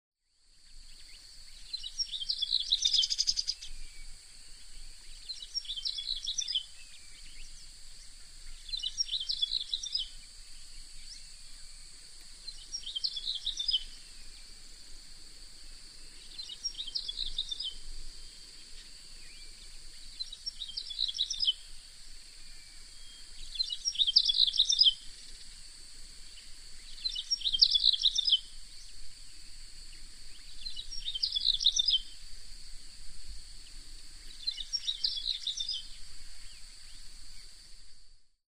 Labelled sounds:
Brown-rumped Bunting (Emberiza affinis)
- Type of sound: song
- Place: Mole National Park, Ghana
- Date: 2022-03-17 17:00